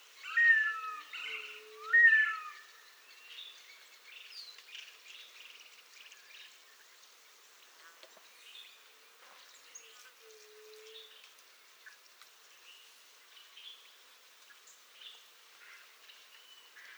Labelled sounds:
Grey Hawk (Buteo plagiatus)
- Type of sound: song